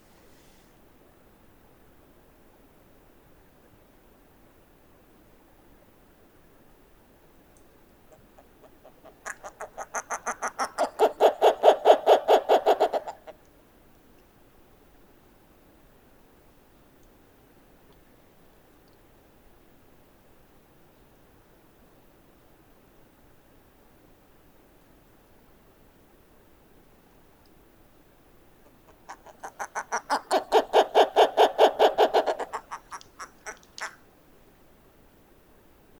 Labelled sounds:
Rufous-legged Owl (Strix rufipes)
- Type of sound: song